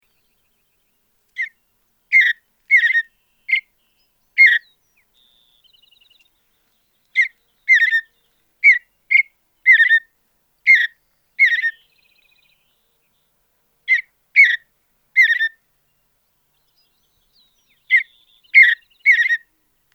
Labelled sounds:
Mountain Bluebird (Sialia currucoides)
- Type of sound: dawn song
- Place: Cherokee Creek, at the Little Snake River, Moffat Co., Colorado, United States
- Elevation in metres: 1870
- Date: 2012-05-12 05:20
- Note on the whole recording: natural vocalization; dawn song from a bird sitting on top of rocks and various nearby juniper trees